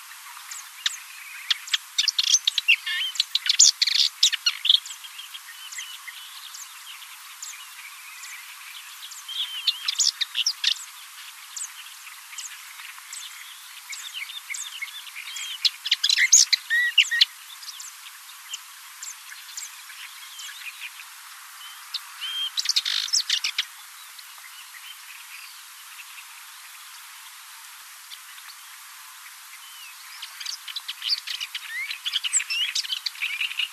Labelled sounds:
Eastern Subalpine Warbler (Curruca cantillans)
- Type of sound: song
- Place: Hoya de Huesca/Plana de Uesca (near Alcalá de Gurrea), Huesca, Aragon, Spain
- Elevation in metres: 420
- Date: 2014-06-19 09:00